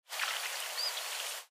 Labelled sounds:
Common Chiffchaff (Phylloscopus collybita)
- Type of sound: call
- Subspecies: tristis
- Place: Barr al Hikman, Oman
- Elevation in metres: 0
- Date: 2012-12-08 16:20